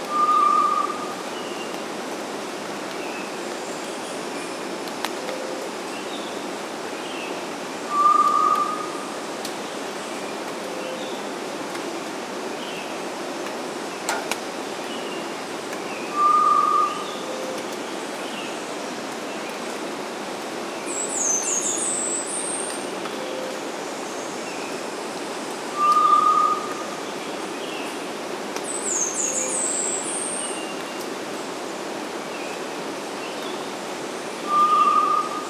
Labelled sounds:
Grey Tinamou (Tinamus tao)
- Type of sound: song